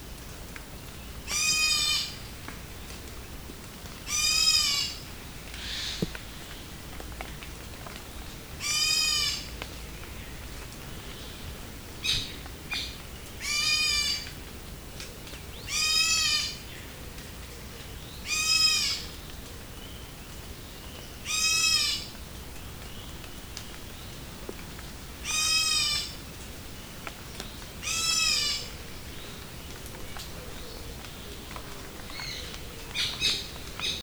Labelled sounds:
Black Bulbul (Hypsipetes leucocephalus)
- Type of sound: call